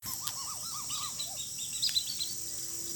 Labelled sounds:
Comb-crested Jacana (Irediparra gallinacea)
- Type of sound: call
- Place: Fogg Dam, Litchfield Municipality, Northern Territory, Australia
- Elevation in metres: 10
- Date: 2021-07-24 08:24